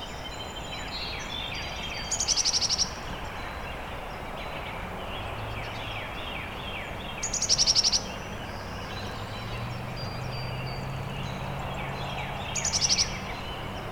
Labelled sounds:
Carolina Chickadee (Poecile carolinensis)